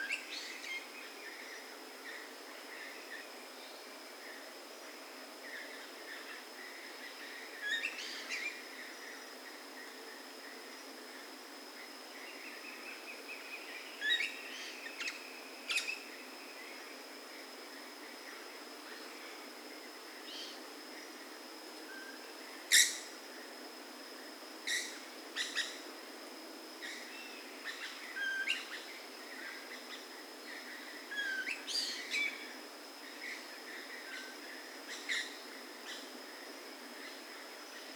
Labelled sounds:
Pearly Parakeet (Pyrrhura lepida)
- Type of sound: call
- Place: Floresta Ombrófila de Transição, Mata da Água Fria, Guaraí, Tocantins, Brazil
- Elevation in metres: 280
- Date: 2014-03-17 06:30